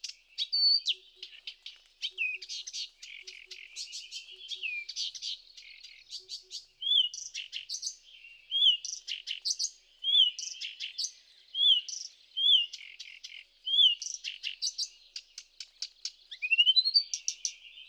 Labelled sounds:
Blyth's Reed Warbler (Acrocephalus dumetorum)
- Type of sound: song